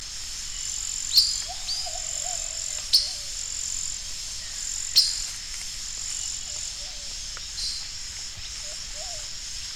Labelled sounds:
Magpie Tanager (Cissopis leverianus)
- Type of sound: call
- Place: Gareno Lodge, Napo, Ecuador
- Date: 2006-02-18 16:30
- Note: ID certainty 100%. (Archiv. tape 193 side B track 2 seq. B)